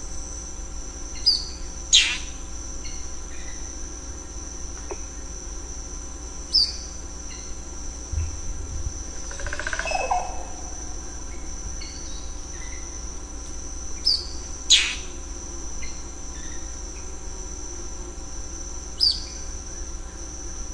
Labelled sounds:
Red-headed Manakin (Ceratopipra rubrocapilla)
- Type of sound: song